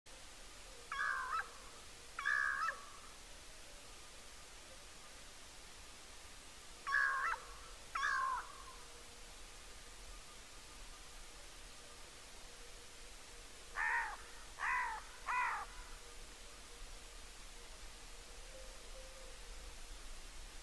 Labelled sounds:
Carrion Crow (Corvus corone)
- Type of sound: call
- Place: campos de hernán perea, sierra de segura, jaén, andalucía, Spain
- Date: 2016-10-30